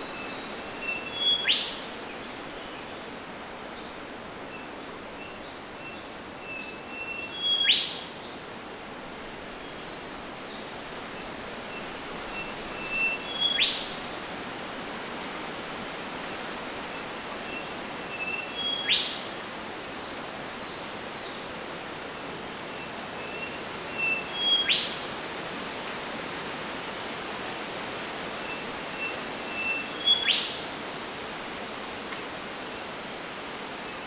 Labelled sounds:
Australian Golden Whistler (Pachycephala pectoralis)
- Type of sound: call